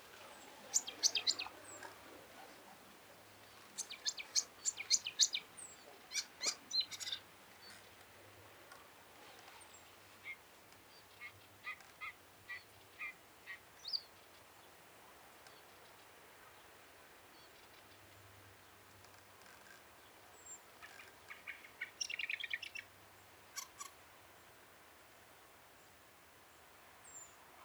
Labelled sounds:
Icterine Warbler (Hippolais icterina)
- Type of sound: song
- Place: Arles, Bouches-du-Rhône, Provence-Alpes-Côte d'Azur, France
- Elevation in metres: 0
- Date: 2023-05-22 14:00